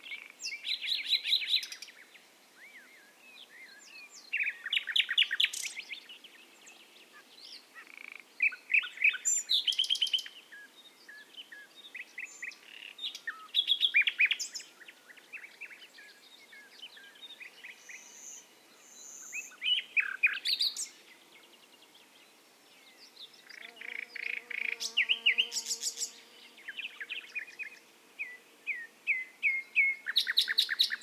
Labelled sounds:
Common Nightingale (Luscinia megarhynchos)
- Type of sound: song